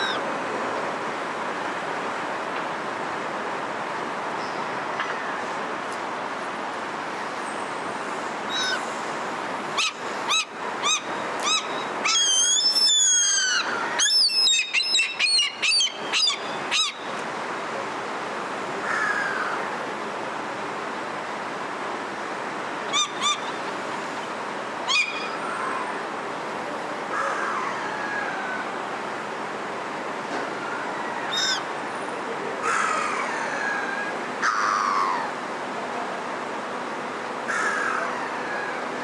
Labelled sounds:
Common Gull (Larus canus)
- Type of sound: call
- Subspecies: canus
- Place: Cork City, Cork Merchants Quay (near Cork), Cork City, County Cork, Ireland
- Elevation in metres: 0
- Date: 2018-11-10 16:00
- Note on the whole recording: Various calls, including long call, given by an adult canus Common Gull in Cork city centre. High pass filter applied below 500Kz. Some interference from traffic noise below